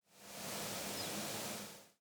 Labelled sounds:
Ortolan Bunting (Emberiza hortulana)
- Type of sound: nocturnal flight call
- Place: Cordes-sur-Ciel, Tarn, Occitanie, France
- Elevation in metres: 280
- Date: 2022-09-09 03:40
- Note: High-pass filtered. hd-p2 + clippy em272 + 30cm parabola